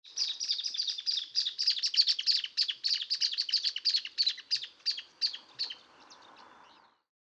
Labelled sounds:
Streak-fronted Thornbird (Phacellodomus striaticeps)
- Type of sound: duet
- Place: Cuesta de Obispo road, Salta, Argentina
- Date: 2013-10-15 08:00